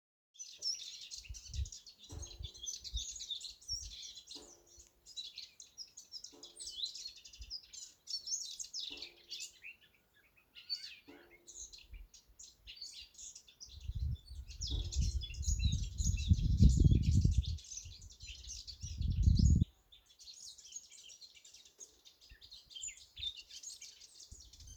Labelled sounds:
Eurasian Blackcap (Sylvia atricapilla)
- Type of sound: song
- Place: Cerenzia, Province of Crotone, Calabria, Italy
- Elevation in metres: 260
- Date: 2022-05-24 11:00